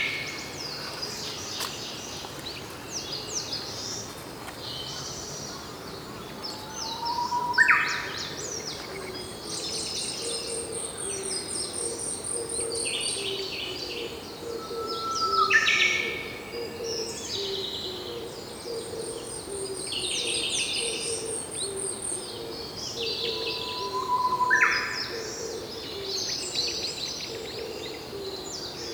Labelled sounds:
Oriental Turtle Dove (Streptopelia orientalis)